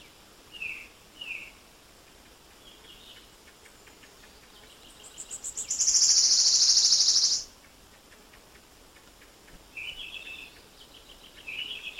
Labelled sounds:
Wood Warbler (Phylloscopus sibilatrix)